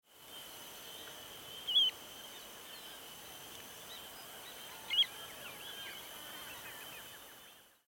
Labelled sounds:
American Golden Plover (Pluvialis dominica)
- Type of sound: flight call
- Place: Mana, rice fields, French Guiana
- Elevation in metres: 2
- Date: 2008-10-18